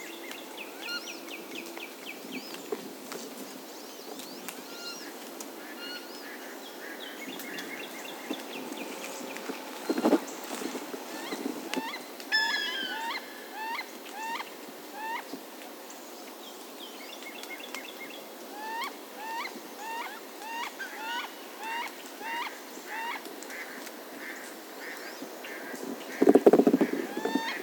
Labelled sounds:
Wood Duck (Aix sponsa)